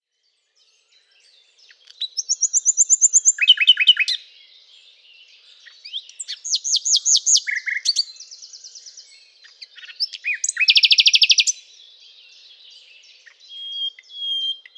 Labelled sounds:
Common Nightingale (Luscinia megarhynchos)
- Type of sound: song
- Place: Ruurlo, Berkelland, Gelderland, Netherlands
- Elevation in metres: 20
- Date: 2016-05-08 07:00